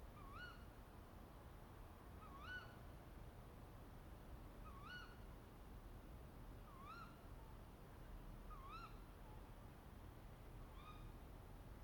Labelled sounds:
Tawny Owl (Strix aluco)
- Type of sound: call